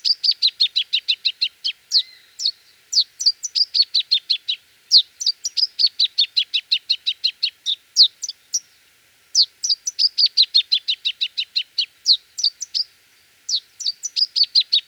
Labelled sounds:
Masked Yellowthroat (Geothlypis aequinoctialis)
- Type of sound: song